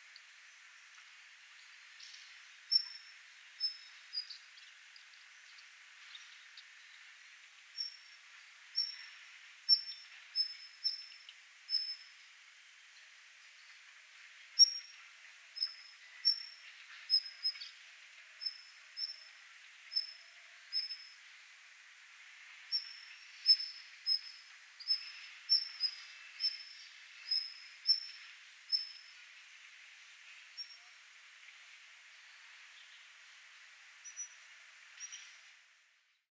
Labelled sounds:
Daurian Redstart (Phoenicurus auroreus)
- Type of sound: call